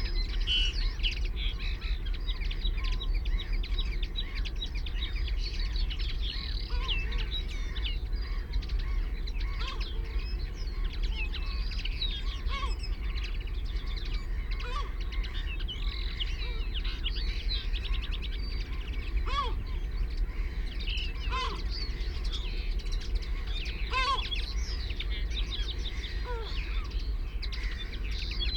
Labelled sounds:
Common Linnet (Linaria cannabina)